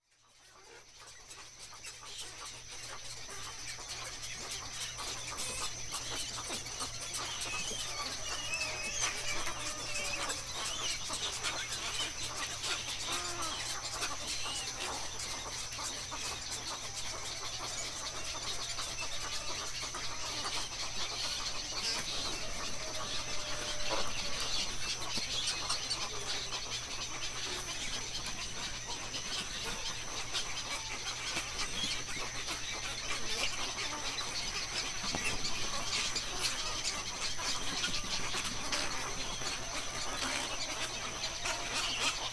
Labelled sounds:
Western Cattle Egret (Bubulcus ibis)
- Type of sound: call
- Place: Agayata, Catemaco, Veracruz, Mexico
- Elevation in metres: 340
- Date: 2013-07-24 13:29
- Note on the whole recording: Tascam DR05 - Wildtronics parabole. Colony and nests